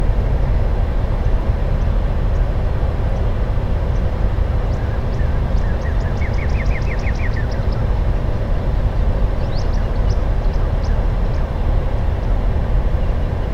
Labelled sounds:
Common Shelduck (Tadorna tadorna)
- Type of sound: nocturnal flight call
- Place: Bremerhaven, Bremen, Germany
- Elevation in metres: 10
- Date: 2022-04-26 02:30